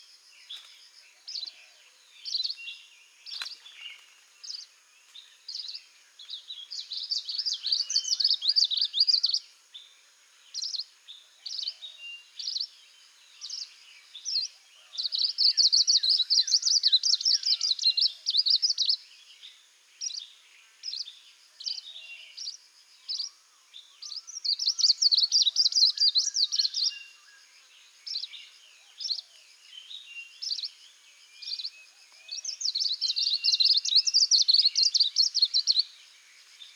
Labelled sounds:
Two-barred Warbler (Phylloscopus plumbeitarsus)